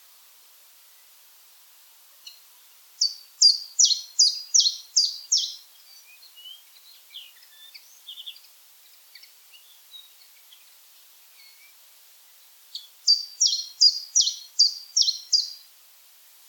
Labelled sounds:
Common Chiffchaff (Phylloscopus collybita)
- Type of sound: song
- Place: Lorry-Mardigny, Moselle, Grand Est, France
- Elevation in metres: 340
- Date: 2018-03-23 12:15